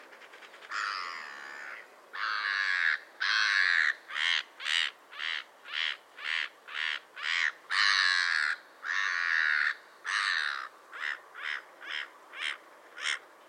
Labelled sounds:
Black-headed Gull (Chroicocephalus ridibundus)
- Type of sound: call
- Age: adult
- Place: Zone d'immersion de Willemeau, Tournai, Hainaut, Wallonie, Belgium
- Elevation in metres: 40
- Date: 2020-12-30 14:00